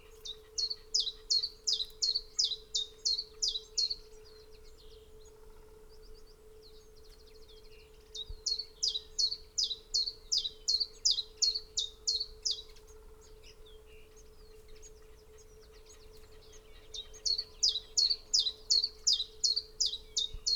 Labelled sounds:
Common Chiffchaff (Phylloscopus collybita)
- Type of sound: song